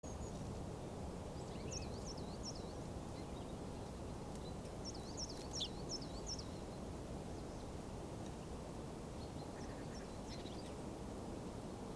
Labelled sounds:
Coal Tit (Periparus ater)
- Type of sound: song
- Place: Cheboksary, gorod Cheboksary, Республика Чувашская - Чувашия, Russian Federation
- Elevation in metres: 190
- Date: 2018-01-19 09:30